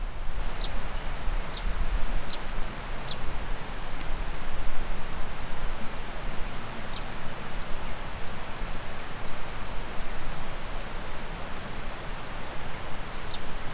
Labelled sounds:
Chestnut-sided Warbler (Setophaga pensylvanica)
- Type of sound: call
- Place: Río Mulaba, Santa Fe, Provincia de Veraguas, Panama
- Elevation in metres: 340
- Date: 2019-02-21 08:20